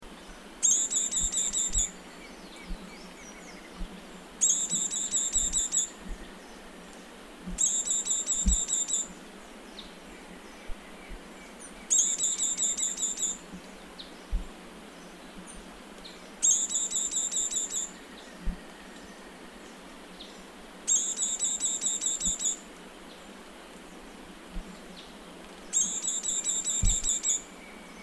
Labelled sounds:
White-throated Hummingbird (Leucochloris albicollis)
- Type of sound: song
- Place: APA Capivari Monos, São Paulo, SP, Brazil
- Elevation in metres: 700
- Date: 2012-01-04 07:00